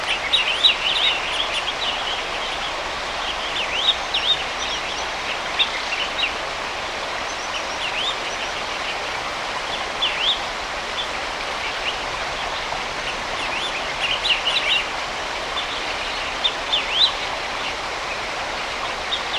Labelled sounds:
Collared Finchbill (Spizixos semitorques)
- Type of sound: song
- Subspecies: semitorques
- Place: Shangrao, Jiangxi, China
- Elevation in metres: 80
- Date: 2017-04-24 07:30